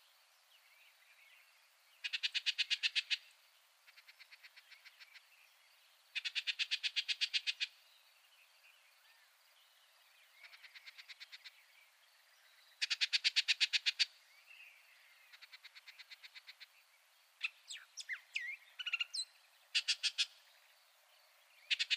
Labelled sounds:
Bullock's Oriole (Icterus bullockii)
- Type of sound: dawn song